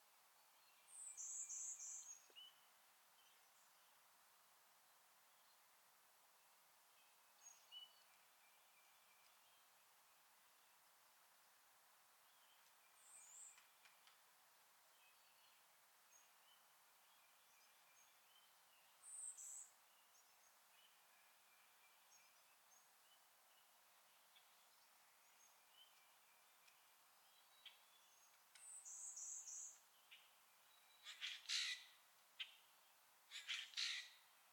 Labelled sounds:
Golden-winged Warbler (Vermivora chrysoptera)
- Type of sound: song
- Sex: male
- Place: Frick Park (near Pittsburgh), Allegheny County, Pennsylvania, United States
- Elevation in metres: 340
- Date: 2020-05-10 07:30